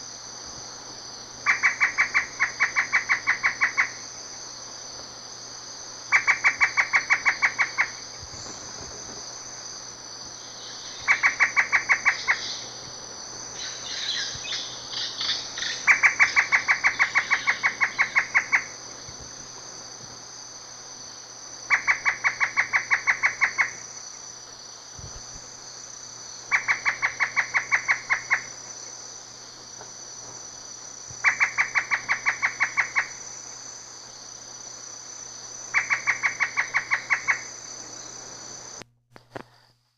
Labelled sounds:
Black-hooded Antshrike (Thamnophilus bridgesi)
- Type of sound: song